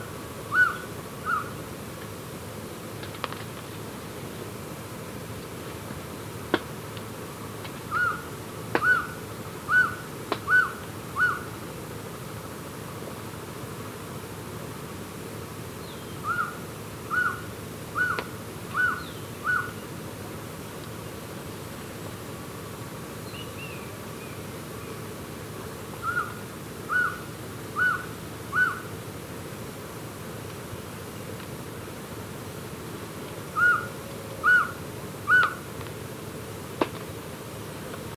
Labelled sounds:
Masked Trogon (Trogon personatus)
- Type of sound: song